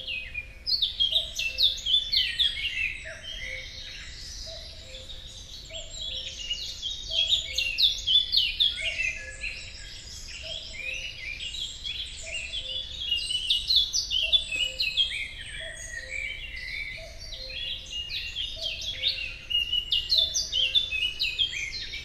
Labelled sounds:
Eurasian Blackcap (Sylvia atricapilla)
- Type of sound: song